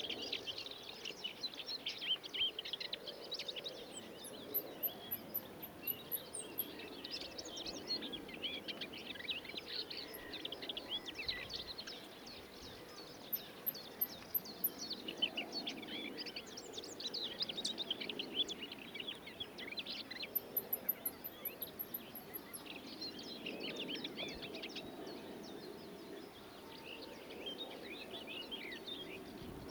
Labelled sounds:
Lesser Whitethroat (Curruca curruca)